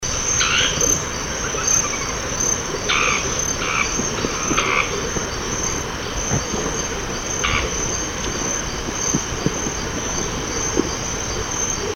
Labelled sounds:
Buff-throated Foliage-gleaner (Automolus ochrolaemus)
- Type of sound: call
- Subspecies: pallidigularis
- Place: Guayas: Río California, Ecuador
- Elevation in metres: 100
- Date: 1992-07-13